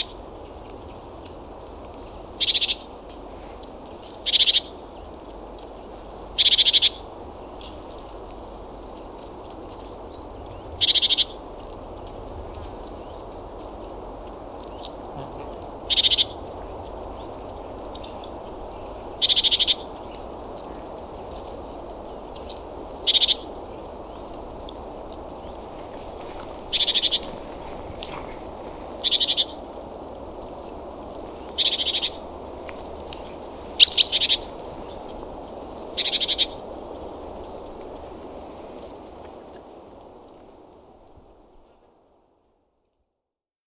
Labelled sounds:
Great Tit (Parus major)
- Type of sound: call